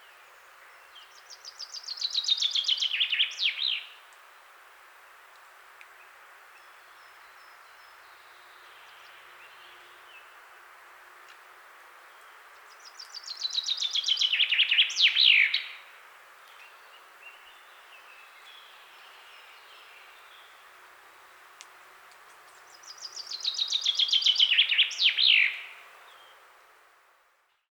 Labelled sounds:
Common Chaffinch (Fringilla coelebs)
- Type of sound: song